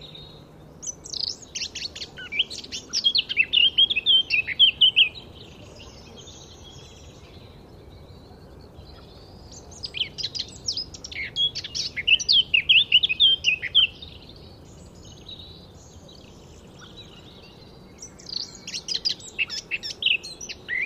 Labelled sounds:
Eurasian Blackcap (Sylvia atricapilla)
- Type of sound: song